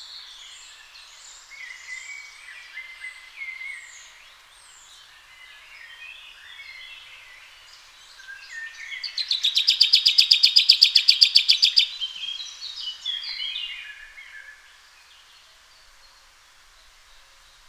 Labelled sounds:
Common Chaffinch (Fringilla coelebs)